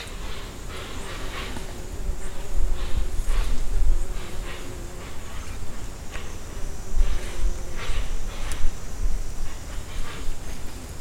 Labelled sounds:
Hoatzin (Opisthocomus hoazin)
- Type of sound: call
- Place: Morelia, Caquetá, Colombia
- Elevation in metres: 280
- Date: 2015-12-21 09:36